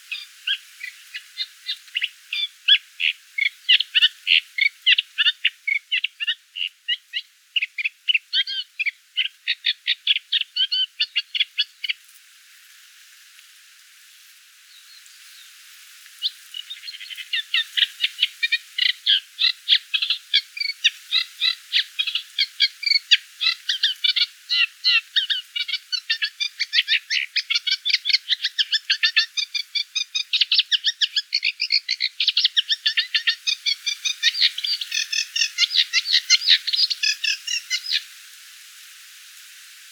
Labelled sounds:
Eurasian Reed Warbler (Acrocephalus scirpaceus)
- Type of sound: song